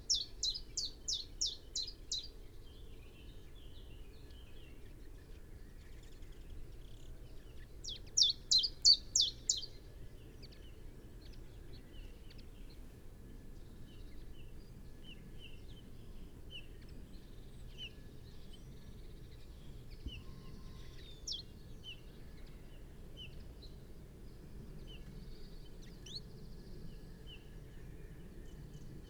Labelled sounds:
Common Chiffchaff (Phylloscopus collybita)